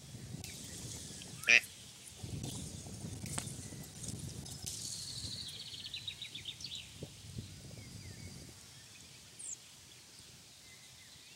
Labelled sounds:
Gadwall (Mareca strepera)
- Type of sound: call